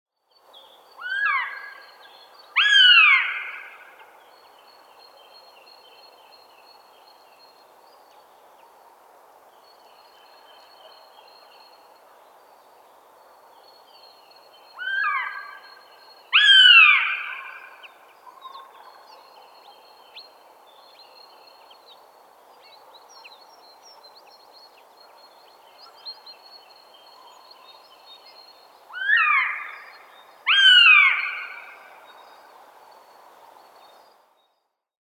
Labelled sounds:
Northern Goshawk (Accipiter gentilis)
- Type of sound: begging call
- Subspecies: gentilis
- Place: Gmina Kampinos (near Kampinos), warszawski zachodni, mazowieckie, Poland
- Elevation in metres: 90
- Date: 2021-03-04 7:00